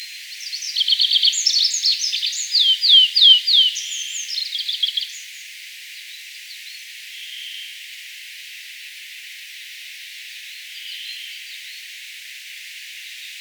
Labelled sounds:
Olive-backed Pipit (Anthus hodgsoni)
- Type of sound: song
- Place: Baikal Ringing Station, Tankhoy, Irkutsk, Russian Federation
- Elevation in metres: 440
- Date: 2018-06-10 05:44